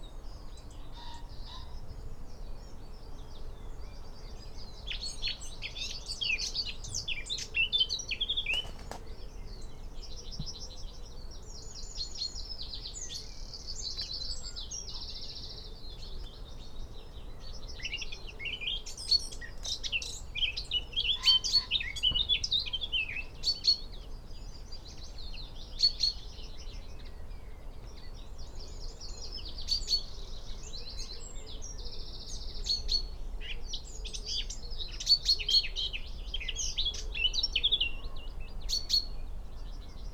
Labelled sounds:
Eurasian Blackcap (Sylvia atricapilla)
- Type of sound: song